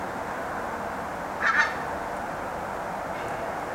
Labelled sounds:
Tundra Bean Goose (Anser serrirostris)
- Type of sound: nocturnal flight call
- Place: Dunkerque, Nord, Hauts-de-France, France
- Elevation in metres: 10
- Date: 2020-11-28 20:15